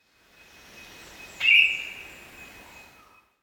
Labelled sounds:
Grey Shrikethrush (Colluricincla harmonica)
- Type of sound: call
- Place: Border Ranges National Park (near Border Ranges), New South Wales, Australia
- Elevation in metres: 800
- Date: 2013-07-16 10:00
- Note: Short call, more frequently heard in winter